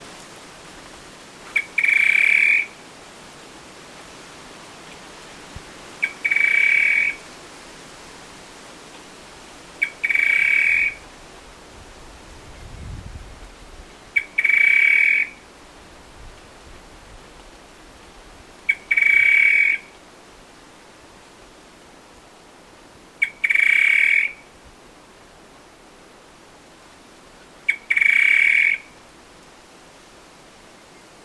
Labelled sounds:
Chachapoya Antpitta (Grallaria gravesi)
- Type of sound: song
- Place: Huicungo, Mariscal Cáceres Province, San Martin, Peru
- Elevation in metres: 3300
- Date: 2022-07-01 16:00